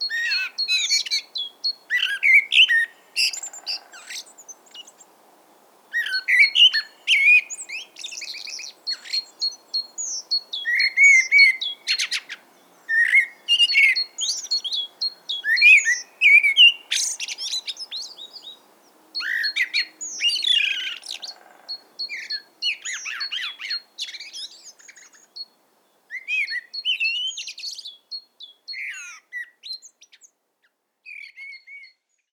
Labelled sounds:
Common Blackbird (Turdus merula)